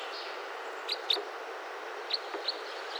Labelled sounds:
Red Crossbill (Loxia curvirostra)
- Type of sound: flight call
- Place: le Bois de Goult (near La Lande-de-Goult), Orne, Normandy, France
- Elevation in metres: 340
- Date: 2024-03-07 09:24
- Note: In a very windy day !